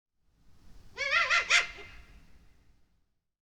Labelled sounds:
Eurasian Eagle-Owl (Bubo bubo)
- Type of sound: call
- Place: Cordes-sur-Ciel, Tarn, Occitanie, France
- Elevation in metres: 280
- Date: 2022-11-18 05:10
- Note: d100 + esm aom5024